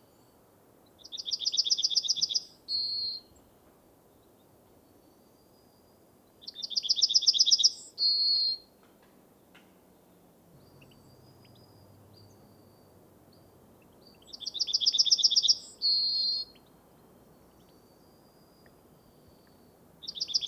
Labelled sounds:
Yellowhammer (Emberiza citrinella)
- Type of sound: song